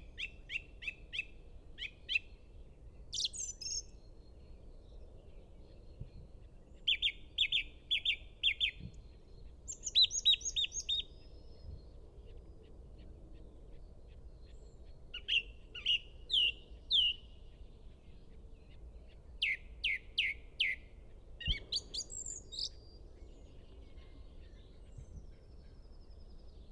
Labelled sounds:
Song Thrush (Turdus philomelos)
- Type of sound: song